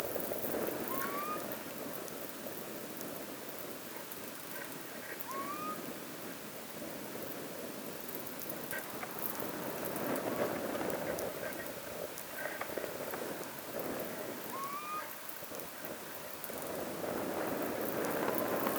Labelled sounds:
Little Owl (Athene noctua)
- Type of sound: call, song
- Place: Villepreux, Yvelines, Île-de-France, France
- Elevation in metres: 80
- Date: 2020-03-21 00:00